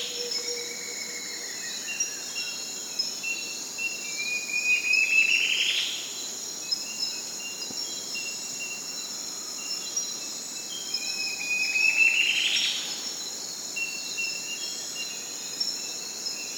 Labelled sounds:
Curve-billed Scythebill (Campylorhamphus procurvoides)
- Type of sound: song